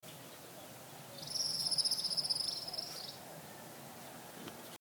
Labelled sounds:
Tropical Kingbird (Tyrannus melancholicus)
- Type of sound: call
- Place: Quigley Wildlife Area, Yuma County, Arizona, United States
- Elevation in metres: 80
- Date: 2013-06-29 07:00